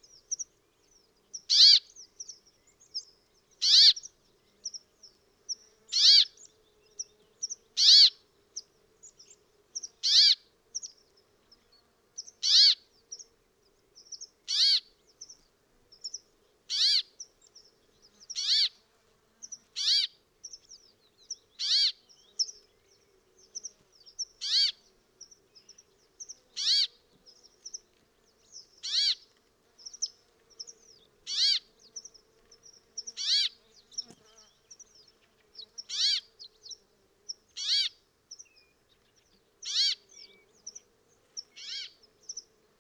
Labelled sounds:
Brambling (Fringilla montifringilla)
- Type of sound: call